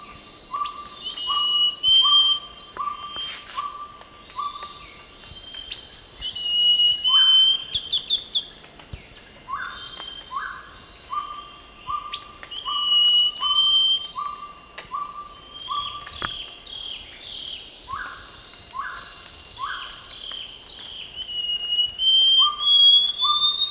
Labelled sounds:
Scaly-crowned Babbler (Malacopteron cinereum)
- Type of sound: Song
- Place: Panti Bird Sanctuary, Johor, Malaysia
- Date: 2020-03-13 07:55